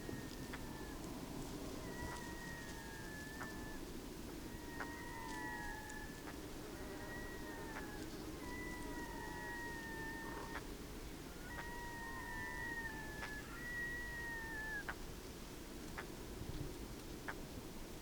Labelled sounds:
Willow Ptarmigan (Lagopus lagopus)